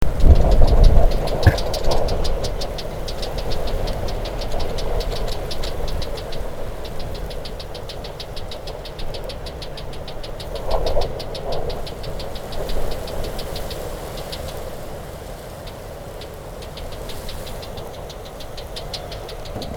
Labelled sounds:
Barred Warbler (Curruca nisoria)
- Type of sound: alarm call, call
- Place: Al Gharbia, Abu Dhabi, United Arab Emirates
- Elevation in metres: 0
- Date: 2021-04-04 15:30